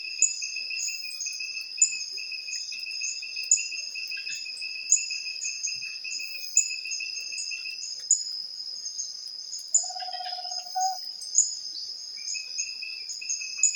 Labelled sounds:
Tropical Screech Owl (Megascops choliba)
- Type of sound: song